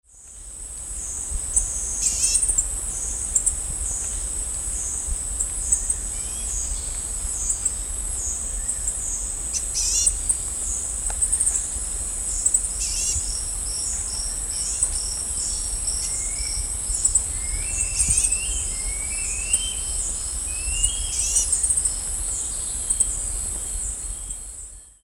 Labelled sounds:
Rufous-winged Tanager (Tangara lavinia)
- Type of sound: call
- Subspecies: lavinia
- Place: Esmeraldas: Playa de Oro, village and vicinity, Río Santiago, Ecuador
- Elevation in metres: 80
- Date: 1997-06-05